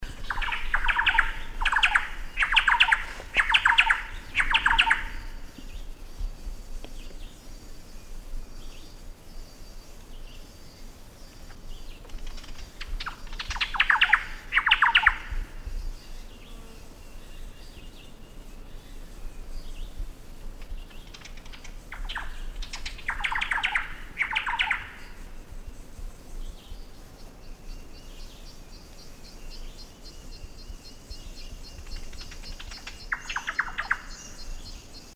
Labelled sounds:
Thrush-like Wren (Campylorhynchus turdinus)
- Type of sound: duet, song
- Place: Reserva Biológica de Sooretama, ES, Brazil
- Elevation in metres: 90
- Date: 1998-10-29 10:31
- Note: humid lowland forest - one of the birds was recorded in XC82164 - after playback of that recording